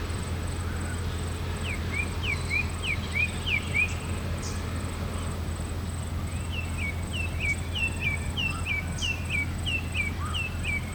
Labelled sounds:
African Thrush (Turdus pelios)
- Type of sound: song